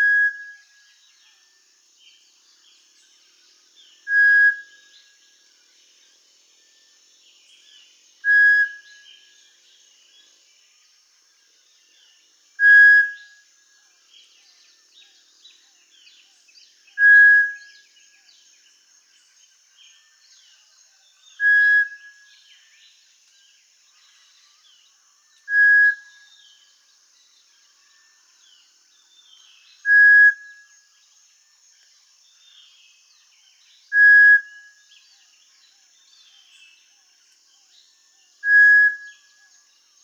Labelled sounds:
Cinereous Tinamou (Crypturellus cinereus)
- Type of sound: song